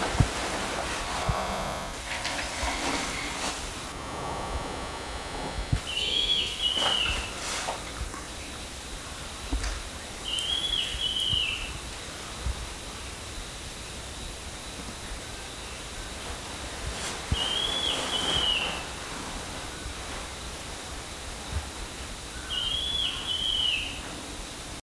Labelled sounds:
Montane Nightjar (Caprimulgus poliocephalus)
- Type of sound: song